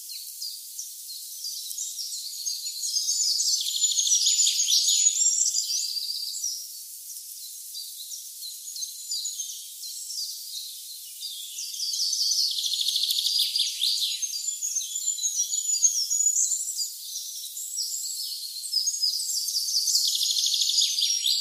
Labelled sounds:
Goldcrest (Regulus regulus)
- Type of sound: song